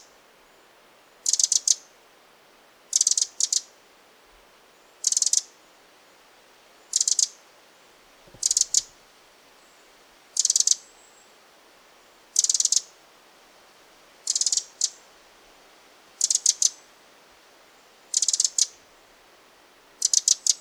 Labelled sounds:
Eurasian Wren (Troglodytes troglodytes)